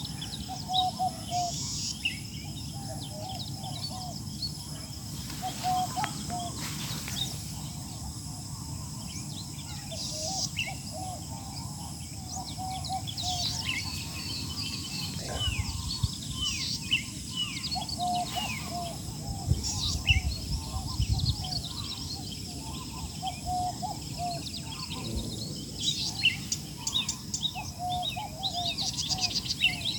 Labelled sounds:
Bar-shouldered Dove (Geopelia humeralis)
- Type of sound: call
- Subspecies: inexpectata
- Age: adult
- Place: Muirhead, City of Darwin, Northern Territory, Australia
- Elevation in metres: 20
- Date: 2022-02-09 07:20